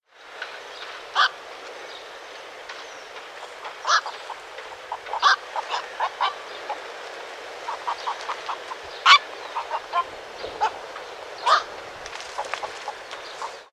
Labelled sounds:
Black-crowned Night Heron (Nycticorax nycticorax)
- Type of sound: call
- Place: Pisco, Ica, Peru
- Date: 2008-08-11 11:00
- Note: ID certainty 100%. (Archiv. tape 539 side A track 161 seq. A)